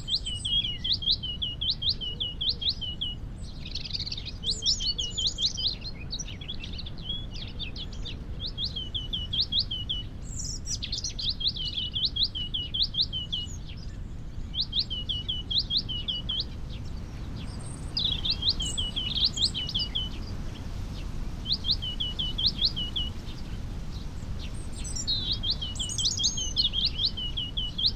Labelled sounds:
Great Tit (Parus major)
- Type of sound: call